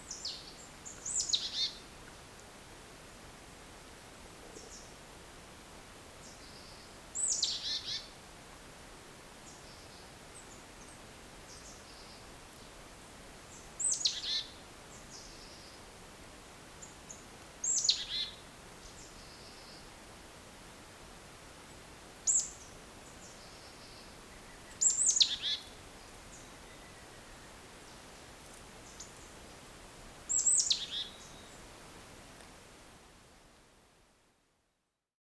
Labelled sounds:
Marsh Tit (Poecile palustris)
- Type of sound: call